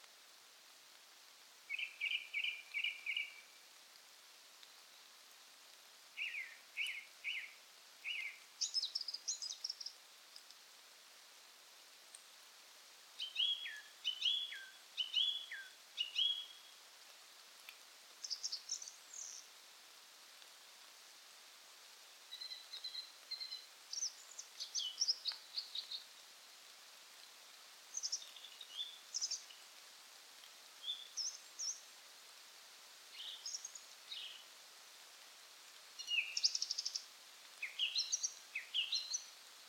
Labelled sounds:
Song Thrush (Turdus philomelos)
- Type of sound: song